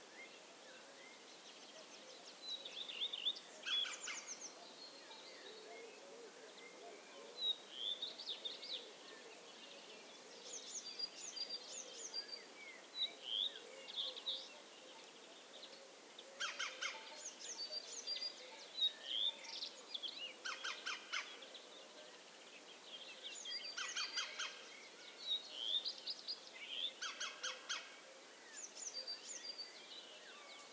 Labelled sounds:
European Green Woodpecker (Picus viridis)
- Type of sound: call